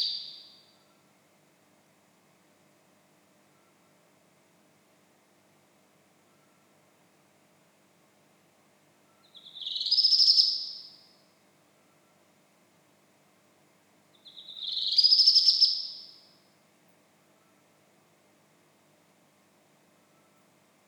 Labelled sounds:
Black Redstart (Phoenicurus ochruros)
- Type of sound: song